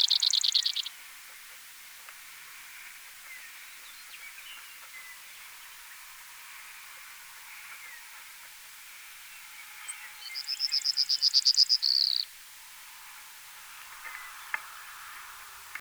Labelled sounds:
Brewer's Sparrow (Spizella breweri)
- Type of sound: song